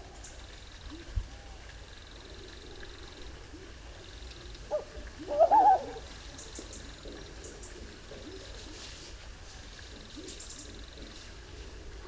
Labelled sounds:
Tawny Owl (Strix aluco)
- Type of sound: song